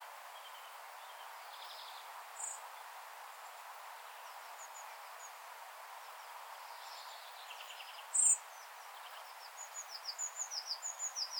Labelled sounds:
Eurasian Blue Tit (Cyanistes caeruleus)
- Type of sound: call, song
- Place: Neuburg-Schrobenhausen (near Neuburg), Oberbayern, Bayern, Germany
- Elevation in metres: 380
- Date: 2015-03-28 11:30
- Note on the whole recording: -at rim of mixed forest in an 'snag-tree area'-- sound was trapped! ...sorry for the cars; and farmer machines nearby at the fields !!! -- "Vielen Dank an Hr. Maximilian R.! -der meinen recorder Vorort Brachte"---- "Common Blackbird: social call"